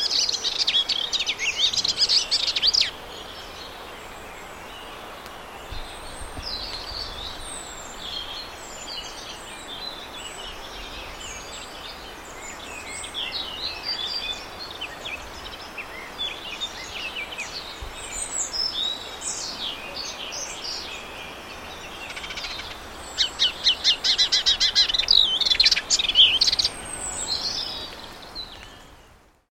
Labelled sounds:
Melodious Warbler (Hippolais polyglotta)
- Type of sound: song